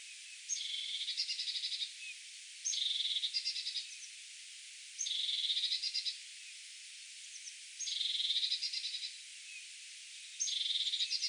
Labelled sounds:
Eurasian Blue Tit (Cyanistes caeruleus)
- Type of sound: alarm call